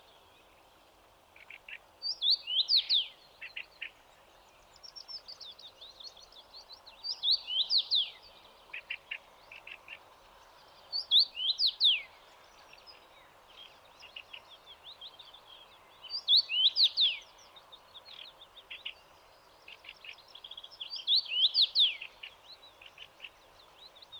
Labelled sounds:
Common Rosefinch (Carpodacus erythrinus)
- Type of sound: song